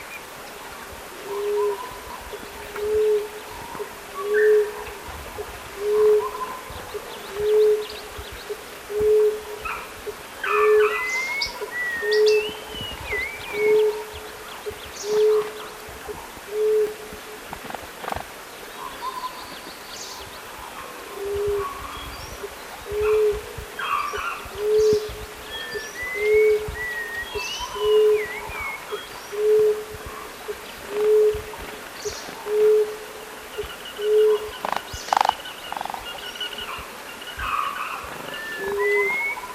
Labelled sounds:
Common Emerald Dove (Chalcophaps indica)
- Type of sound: song
- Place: Arrenga Pool, Nuwara Eliya, Central Province, Sri Lanka
- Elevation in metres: 2200
- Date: 2007-03-11 07:00
- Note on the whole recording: Two inside forest around small pond at km 23-24